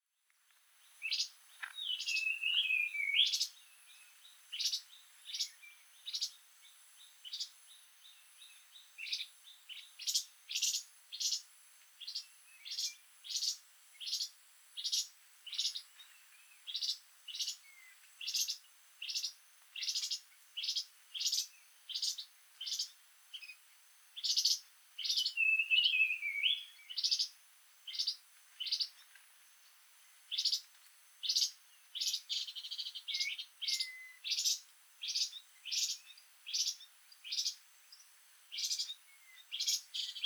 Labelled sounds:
Brown-cheeked Fulvetta (Alcippe poioicephala)
- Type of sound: call, song
- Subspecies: alearis
- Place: Nam Ngan forest west, Luang Namtha, Laos
- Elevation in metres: 750
- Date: 2022-09-04 07:30
- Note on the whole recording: 2-3 birds, only glimpsed in undergrowth, part of small bird wave